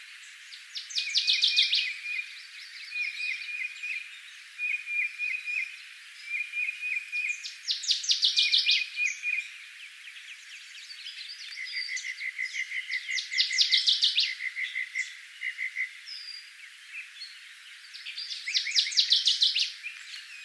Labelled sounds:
Northern Waterthrush (Parkesia noveboracensis)
- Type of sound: song
- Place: 1, Charlotte (near Charlotte), Mecklenburg, North Carolina, United States
- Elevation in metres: 190
- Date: 2013-04-25 09:00
- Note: In the trees of a garden in a residential area (suburbs of Charlotte). Thanks in advance for your opinions. Bernard BOUSQUET Determination : Nathan Pieplow, Nick Komar